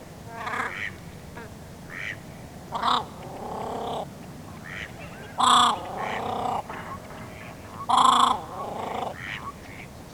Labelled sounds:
Great Crested Grebe (Podiceps cristatus)
- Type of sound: song
- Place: Arrondissement de Montbard (near Époisses), Côte-d'Or, Bourgogne-Franche-Comté, France
- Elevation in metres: 240
- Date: 2023-03-22 23:39